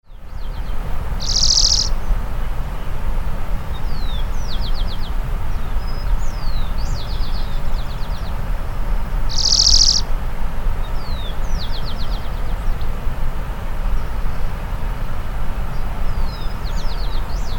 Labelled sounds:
Band-tailed Seedeater (Catamenia analis)
- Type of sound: calls, begging calls?
- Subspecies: griseiventris
- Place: Vallecito, Cusco, Peru
- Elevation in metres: 3300
- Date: 2009-02-21 13:50